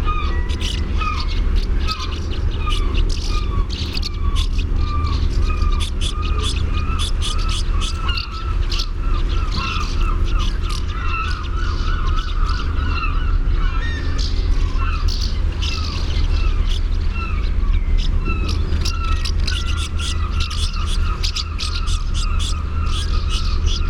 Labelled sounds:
Common House Martin (Delichon urbicum)